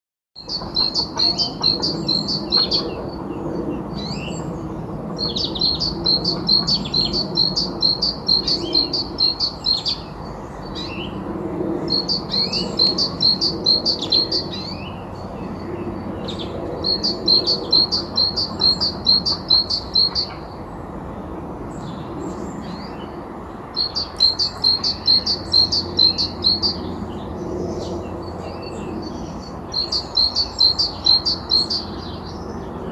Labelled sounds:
Great Tit (Parus major)
- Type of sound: song
- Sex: male
- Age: adult
- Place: Arrondissement Antwerpen (near Antwerpen), Antwerpen, Vlaams Gewest, Belgium
- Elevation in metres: 10
- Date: 2021-02-20